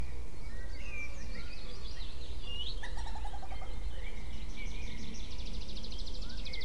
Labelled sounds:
Common Cuckoo (Cuculus canorus)
- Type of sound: call, song
- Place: Bishops Wood, near Chipnall, Shropshire/Staffordshire, England, United Kingdom
- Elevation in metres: 140
- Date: 2022-06-07 19:30